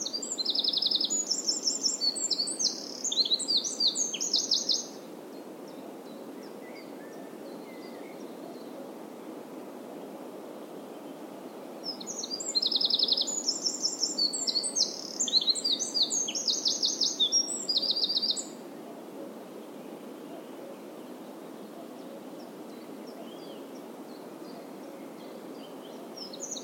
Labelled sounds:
Eurasian Wren (Troglodytes troglodytes)
- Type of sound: song